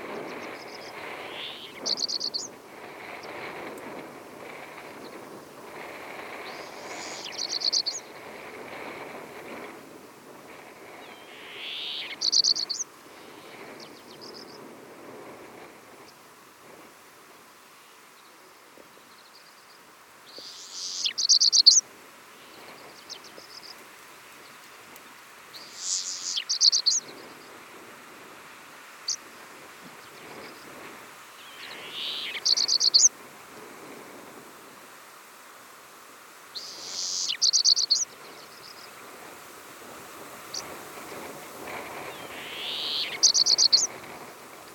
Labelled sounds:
Short-billed Pipit (Anthus furcatus)